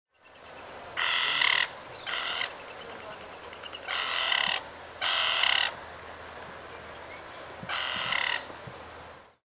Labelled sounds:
Ring-necked Dove (Streptopelia capicola)
- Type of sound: call
- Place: Hohenstein Lodge, Namibia
- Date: 2016-11-09 18:00